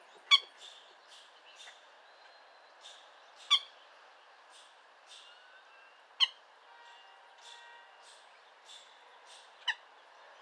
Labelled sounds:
Common Gallinule (Gallinula galeata)
- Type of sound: call
- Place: Iztapalapa (near Ciudad de México), Ciudad de México, Mexico
- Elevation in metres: 2200
- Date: 2021-10-25 10:00
- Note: wildtronics mono amplified tascam Dr05 I use Sora play back and that respond, or call after the palya back, just once. Never seen on this site